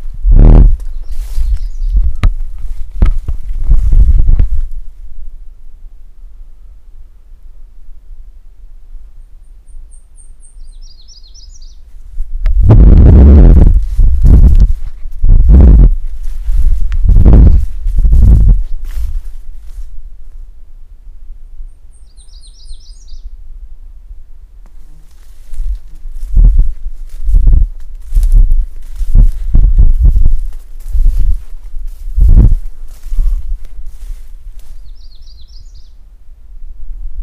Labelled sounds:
Magnolia Warbler (Setophaga magnolia)
- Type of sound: song